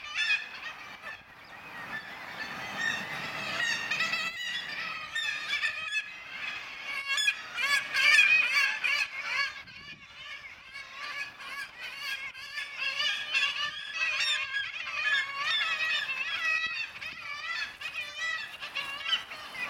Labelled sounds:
Black-legged Kittiwake (Rissa tridactyla)
- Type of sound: call